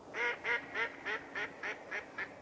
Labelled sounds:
Mallard (Anas platyrhynchos)
- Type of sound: call
- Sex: female
- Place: Agrate Brianza (near Zona Industr. Viale delle Industrie), Provincia di Monza e della Brianza, Lombardia, Italy
- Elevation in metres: 150
- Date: 2016-12-25 10:16